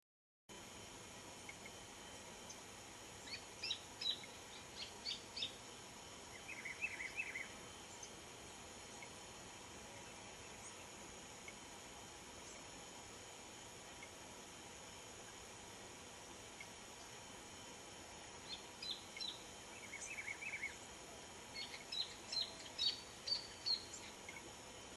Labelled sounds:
Freckle-breasted Thornbird (Phacellodomus striaticollis)
- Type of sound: call
- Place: La Plata, near Minas, Lavalleja, Uruguay
- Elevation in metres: 00
- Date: 2006-08-25 17:30